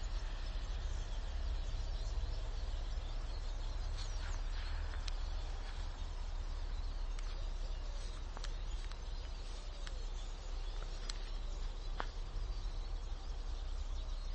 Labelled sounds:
Eurasian Siskin (Spinus spinus)